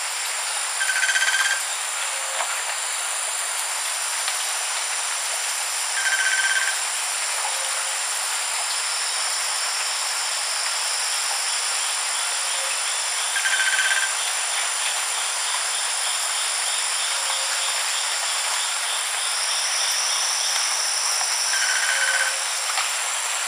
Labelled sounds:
Sunbittern (Eurypyga helias)
- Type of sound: call
- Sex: female
- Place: Sani Lodge, Sucumbíos, Ecuador
- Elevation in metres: 240
- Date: 2019-05-26 13:00
- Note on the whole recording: female attending nest with food in it's bill